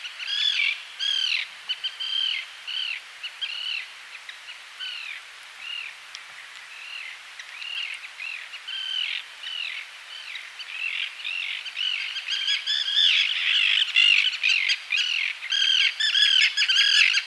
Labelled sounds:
Common Tern (Sterna hirundo)
- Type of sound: flight call